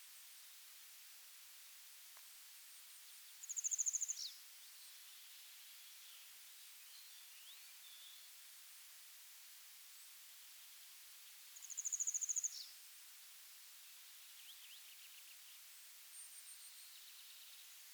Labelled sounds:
Grey Wagtail (Motacilla cinerea)
- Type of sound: song